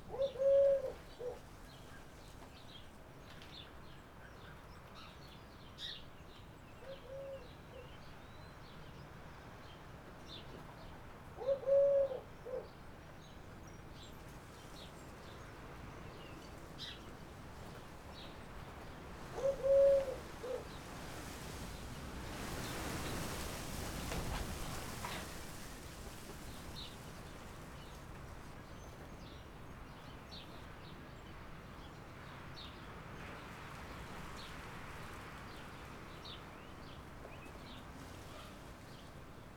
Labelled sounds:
Eurasian Collared Dove (Streptopelia decaocto)
- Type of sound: call